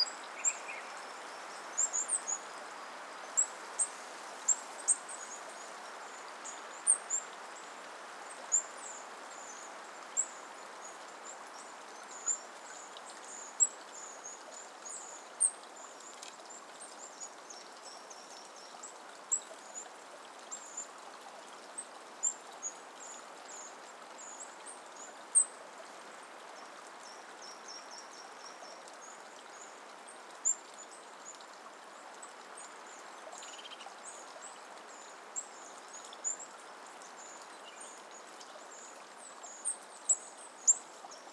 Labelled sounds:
Coal Tit (Periparus ater)
- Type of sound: call